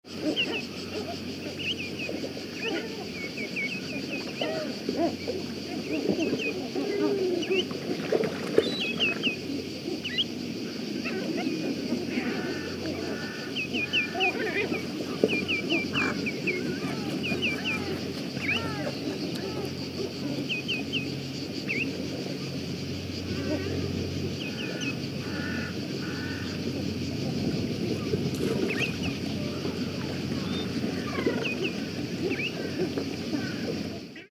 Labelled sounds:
Common Greenshank (Tringa nebularia)
- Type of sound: call, flight call
- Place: Općina Pag, Zadarska županija, Croatia
- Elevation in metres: 110
- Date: 2020-08-18 06:00